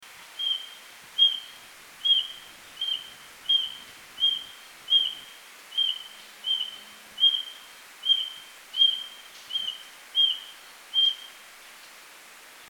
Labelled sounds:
Iringa Akalat (Sheppardia lowei)
- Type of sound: call
- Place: Uswun Unga Scarp Fores Nat Forest Reserve, above Uluti, Udzungwa Mts., Tanzania
- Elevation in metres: 1600
- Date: 2017-10-04 13:54